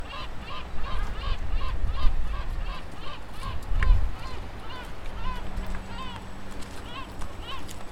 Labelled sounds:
Yellow-legged Gull (Larus michahellis)
- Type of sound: call
- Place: Baix Empordà (near Begur), Girona, Catalunya, Spain
- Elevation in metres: 90
- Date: 2020-07-04 10:30